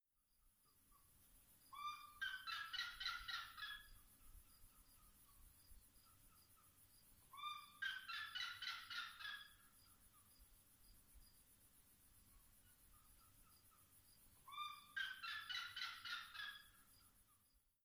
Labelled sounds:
Black-legged Seriema (Chunga burmeisteri)
- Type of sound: song
- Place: Departamento de Boquerón, Paraguay
- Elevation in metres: 260
- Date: 2019-09-24 06:00